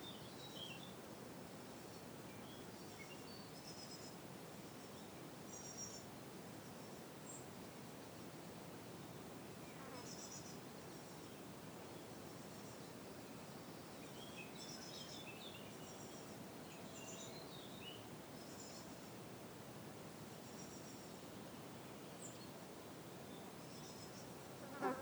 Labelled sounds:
Great Tit (Parus major)
- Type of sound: begging call